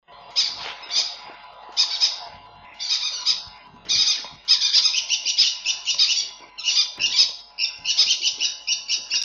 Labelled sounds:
Green-cheeked Parakeet (Pyrrhura molinae)
- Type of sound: call
- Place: Ramos, Salta, Argentina
- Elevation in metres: 940
- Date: 2007-02-22 11:35